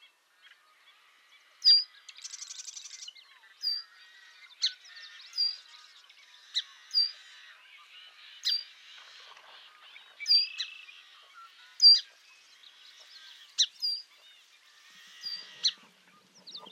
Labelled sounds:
Song Sparrow (Melospiza melodia)
- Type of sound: call